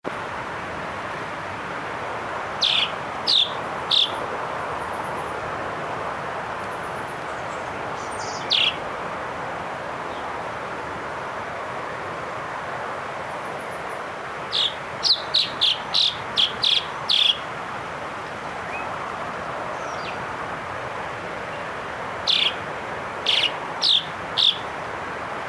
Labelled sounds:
Grey-breasted Martin (Progne chalybea)
- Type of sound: call
- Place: Ayampe River Delta, Manabí, Ecuador
- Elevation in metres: 0
- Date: 2017-11-29 10:00
- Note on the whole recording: Single bird calling from a wire about 20ft from me for most of recording, then a second individual comes in at about 0:39 and the two birds chatter